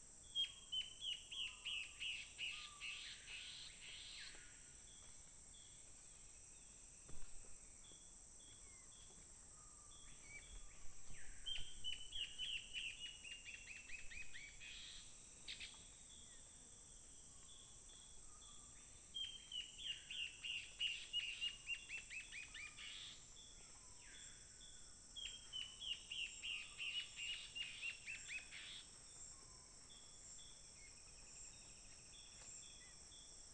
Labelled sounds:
Peruvian Warbling Antbird (Hypocnemis peruviana)
- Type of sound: song